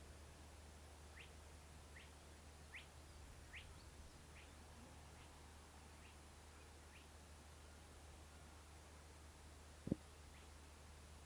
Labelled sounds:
Spotted Crake (Porzana porzana)
- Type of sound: song